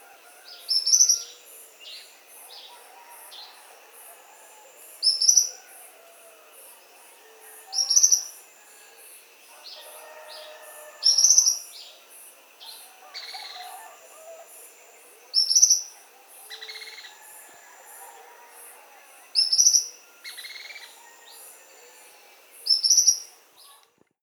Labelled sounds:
Tropical Kingbird (Tyrannus melancholicus)
- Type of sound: song
- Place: Mana Dulce, Cundinamarca, Colombia
- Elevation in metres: 380
- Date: 2020-05-20 05:30